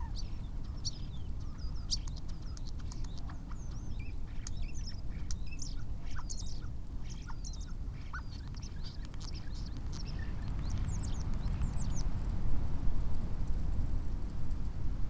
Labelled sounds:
Common Starling (Sturnus vulgaris)